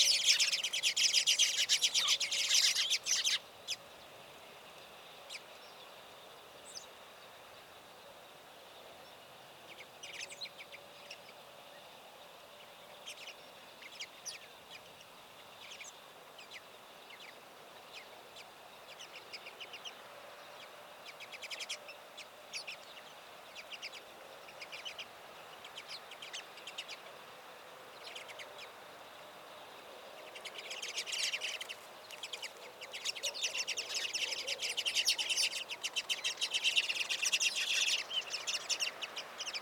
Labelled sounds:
Spanish Sparrow (Passer hispaniolensis)
- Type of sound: call